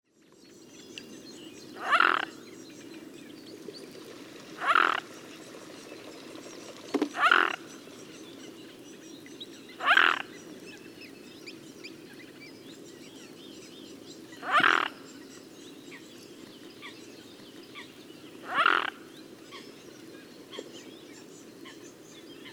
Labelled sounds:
Mute Swan (Cygnus olor)
- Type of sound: alarm call
- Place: Drimmelen, Drimmelen, Noord-Brabant, Netherlands
- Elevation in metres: 0
- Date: 2019-07-24 08:00
- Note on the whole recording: 1 adult and 1 juv